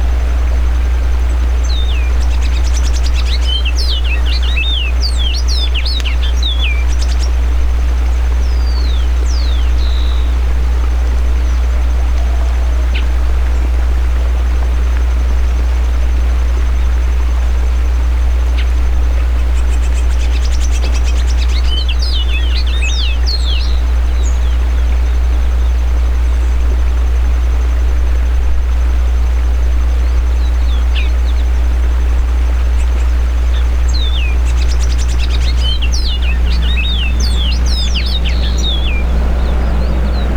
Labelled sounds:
Large-billed Seed Finch (Sporophila crassirostris)
- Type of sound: song
- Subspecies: occidentalis
- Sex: male
- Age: adult
- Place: Jijon y Caamaño (Cab. en Rio Blanco) (near Jijón y Caamaño), Mira, Carchi, Ecuador
- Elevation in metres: 950
- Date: 2023-12-28 12:37